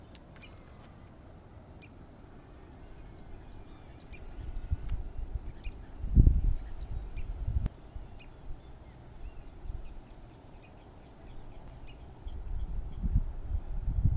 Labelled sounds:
Masked Water Tyrant (Fluvicola nengeta)
- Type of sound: call
- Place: Alagado do Cupe - Pousada Tabapitanga -Porto de Galinhas, Ipojuca, Pernambuco, Brazil
- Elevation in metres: 0
- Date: 2023-09-18 5:37